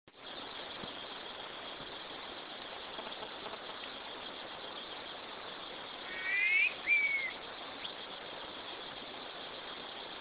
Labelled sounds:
Helmeted Manakin (Antilophia galeata)
- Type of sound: song
- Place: 1Brasília National Park, Brasília/DF., Brazil
- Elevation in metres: 1086
- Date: 2011-07-07 10:05
- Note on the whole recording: Gallery forest. Milho Cozido stream. After playback